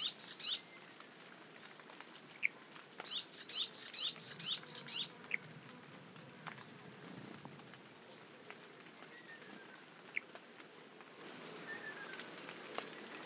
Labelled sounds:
Japanese Tit (Parus minor)
- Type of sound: song